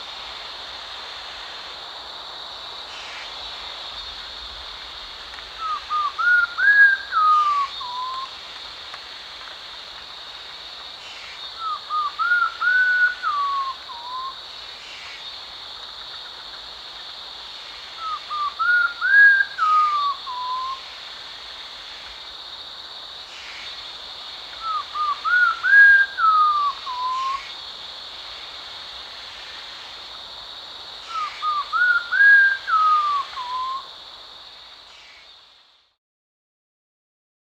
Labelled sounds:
Black-throated Wren-Babbler (Turdinus atrigularis)
- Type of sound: song